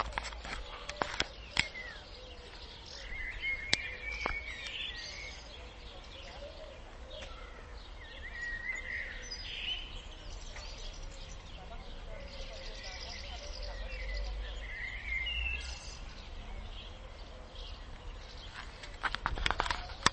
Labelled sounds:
Common House Martin (Delichon urbicum)
- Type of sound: call
- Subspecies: urbicum
- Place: Gmina Kęty (near Kęty), Powiat oświęcimski, Małopolskie, Poland
- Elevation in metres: 280
- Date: 2021-06-07 20:00